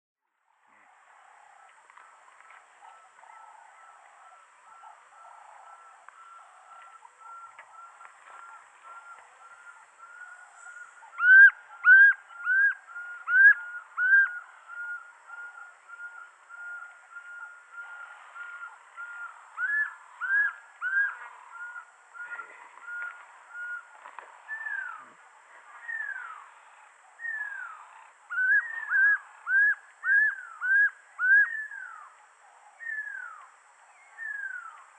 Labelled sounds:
Pearl-spotted Owlet (Glaucidium perlatum)
- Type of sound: song
- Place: Omaruru area east, Namibia
- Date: 2016-11-11 11:00